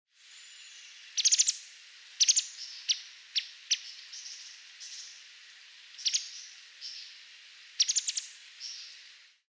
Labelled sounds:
Streaked Spiderhunter (Arachnothera magna)
- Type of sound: call
- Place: Golfcourse area. Fraser's Hill (Bukit Fraser), Pahang, Malaysia
- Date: 2014-05-29 09:30